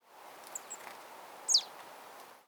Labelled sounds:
Marsh Tit (Poecile palustris)
- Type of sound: call
- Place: Järveküla, Viljandi Parish, Viljandi maakond, Estonia
- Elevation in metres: 50
- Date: 2024-01-20 10:30
- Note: "Pitche" call